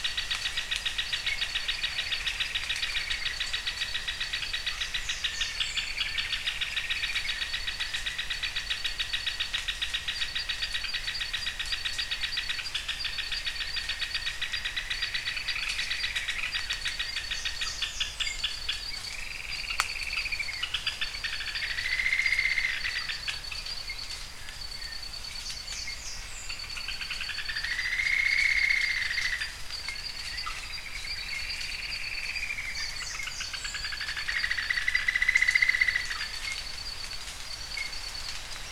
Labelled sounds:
Great Xenops (Megaxenops parnaguae)
- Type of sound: song